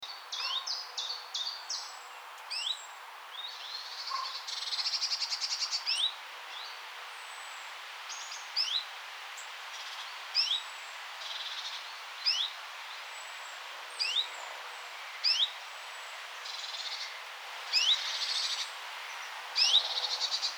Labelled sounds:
Common Chiffchaff (Phylloscopus collybita)
- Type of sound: call, song
- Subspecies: collybita
- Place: Pagham Harbour, nr Church Norton, West Sussex, England, United Kingdom
- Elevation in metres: 0
- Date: 2015-06-28 10:45